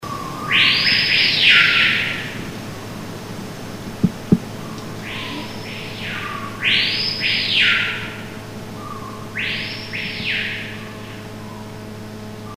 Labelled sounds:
Screaming Piha (Lipaugus vociferans)
- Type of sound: song
- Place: Left bank of Rio Teles Pires, Paranaita, Mato Grosso, Brazil
- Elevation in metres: 190
- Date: 2009-06-02 07:30